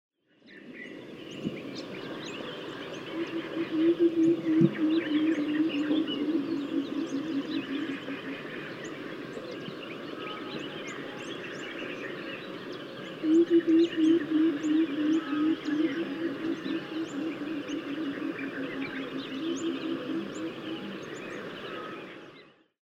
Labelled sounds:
Coppery-tailed Coucal (Centropus cupreicaudus)